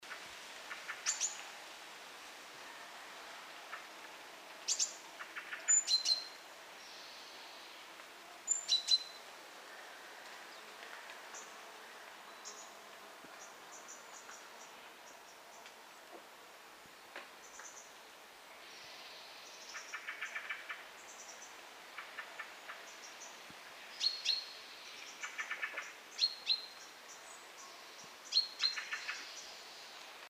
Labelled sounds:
Great Tit (Parus major)
- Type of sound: call
- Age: adult
- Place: Krk Otok, Batomalj and environment, Croatia
- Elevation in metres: 30
- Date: 2022-09-26 08:29